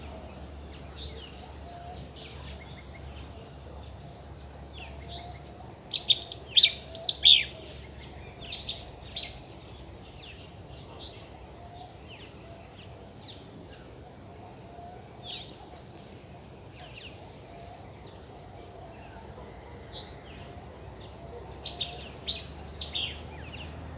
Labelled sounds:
Lemon-bellied Flyrobin (Microeca flavigaster)
- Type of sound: song